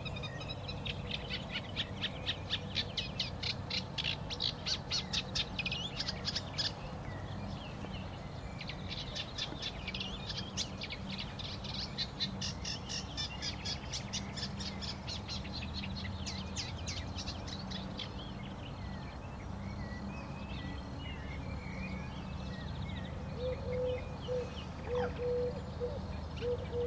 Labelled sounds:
African Reed Warbler (Acrocephalus baeticatus)
- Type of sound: song